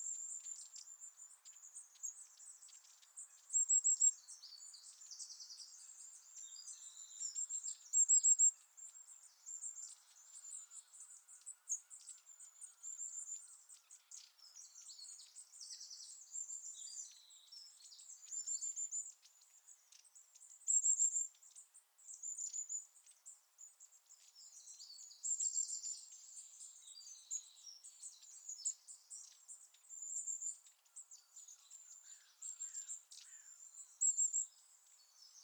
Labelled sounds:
Long-tailed Tit (Aegithalos caudatus)
- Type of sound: call